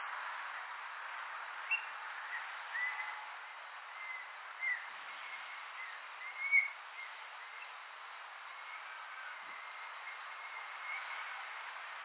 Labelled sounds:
Eurasian Stone-curlew (Burhinus oedicnemus)
- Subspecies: distinctus
- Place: Gran Canaria (near Ingenio), Las Palmas, Canarias, Spain
- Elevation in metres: 750
- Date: 2021-05-16 21:15